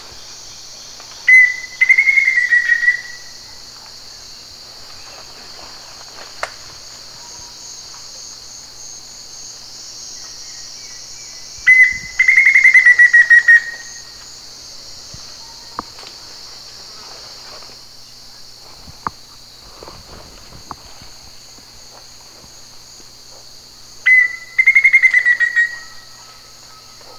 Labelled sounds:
Black-faced Antthrush (Formicarius analis)
- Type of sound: song
- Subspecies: zamorae
- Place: Sacha Lodge, Rio Napo, Orellana, Ecuador
- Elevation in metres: 250
- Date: 1998-03-04